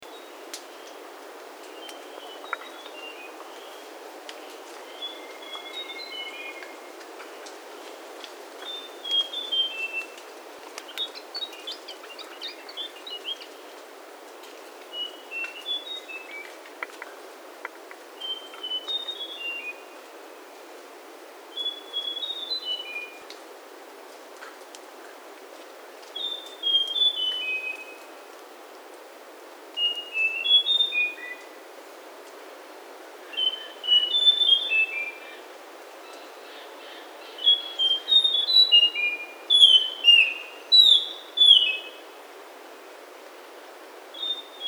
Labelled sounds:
Lesser Ground Robin (Amalocichla incerta)
- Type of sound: song
- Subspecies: brevicauda
- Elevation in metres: 3100
- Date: 2013-07-24 09:14
- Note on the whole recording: [Altitude unsure, perhaps as low as 2600m] Same bird as XC204018